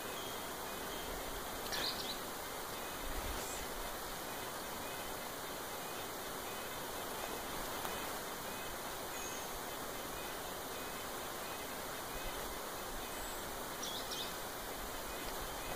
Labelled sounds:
Northern Tufted Flycatcher (Mitrephanes phaeocercus)
- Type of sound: call
- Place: Hereford, Cochise County, Arizona, United States
- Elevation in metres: 1900
- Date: 2015-09-07 15:30
- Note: Bird calls twice, two-syllable call. Recording amplified. RBNU calling incessantly in background